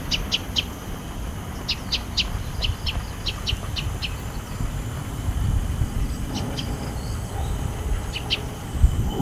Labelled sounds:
Common Tailorbird (Orthotomus sutorius)
- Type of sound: call
- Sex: male
- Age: adult
- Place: Pasir Ris Park, Singapore
- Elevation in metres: 10
- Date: 2022-03-18 09:43
- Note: Male with food in its beak. Calling before going into some dense vegetation. Possibly nesting